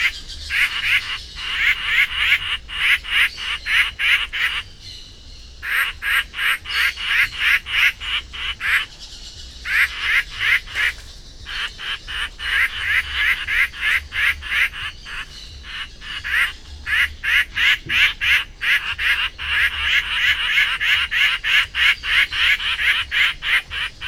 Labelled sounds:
Yellow-billed Cacique (Amblycercus holosericeus)
- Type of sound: call